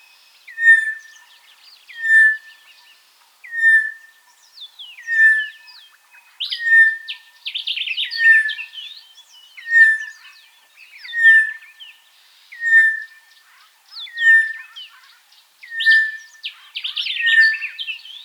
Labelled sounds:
Southern Boubou (Laniarius ferrugineus)
- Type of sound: call